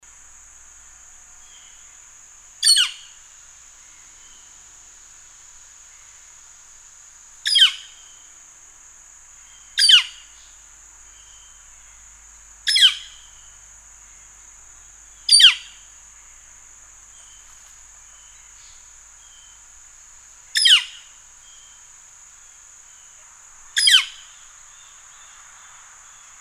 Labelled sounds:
Northern Flicker (Colaptes auratus)
- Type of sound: call
- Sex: male
- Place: Elkins Park, PA, United States
- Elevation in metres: 60
- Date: 2014-08-10 09:30